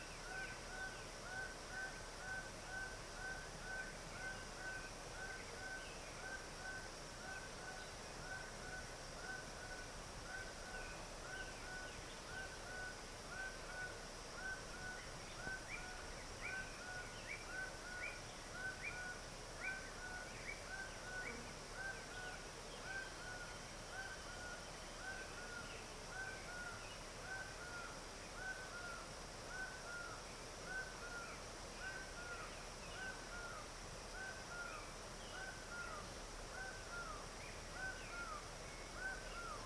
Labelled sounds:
Laughing Falcon (Herpetotheres cachinnans)